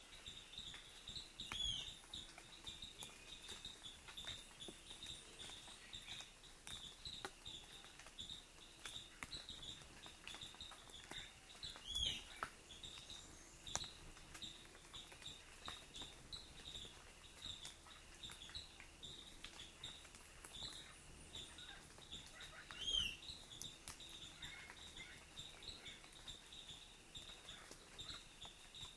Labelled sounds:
Ochre-fronted Antpitta (Grallaricula ochraceifrons)
- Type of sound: song
- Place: Reserva Abra Patricia-Alto Nieva, Amazonas, Peru
- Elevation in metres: 2310
- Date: 2011-06-14 07:34
- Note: After playback. Distance to mic. 6m. Male